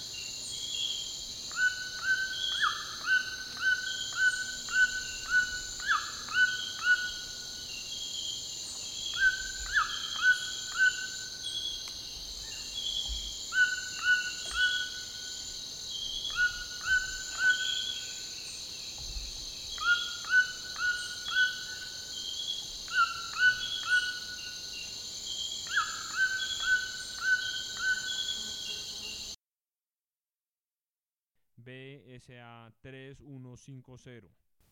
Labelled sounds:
White-throated Toucan (Ramphastos tucanus)
- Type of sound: song